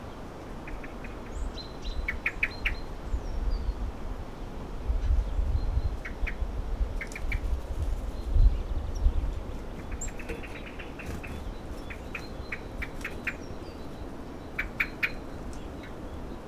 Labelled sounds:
Common Blackbird (Turdus merula)
- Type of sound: alarm call
- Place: Gimillan, near Cogne, Valle d'Aosta, Italy
- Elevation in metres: 1800
- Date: 2024-04-28 10:25